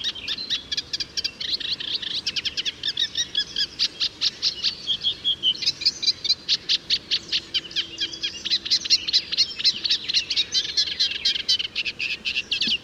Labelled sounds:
Eurasian Reed Warbler (Acrocephalus scirpaceus)
- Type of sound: song